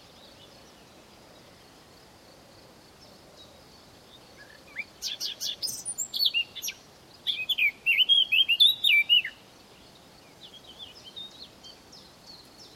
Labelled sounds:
Eurasian Blackcap (Sylvia atricapilla)
- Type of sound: song